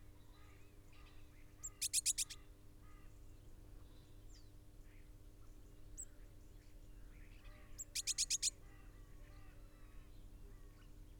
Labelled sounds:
Eurasian Blue Tit (Cyanistes caeruleus)
- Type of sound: call